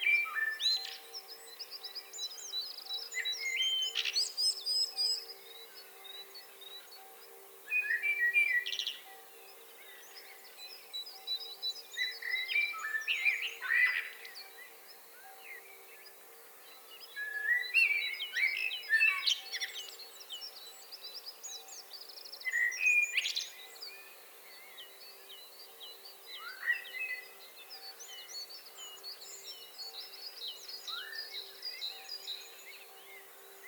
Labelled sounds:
Common Blackbird (Turdus merula)